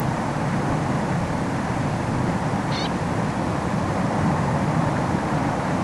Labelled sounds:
Common Snipe (Gallinago gallinago)
- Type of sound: nocturnal flight call
- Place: Ireland (near Ballyvoge), Cork, County Cork, Ireland
- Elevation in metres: 50
- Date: 2021-09-20 03:00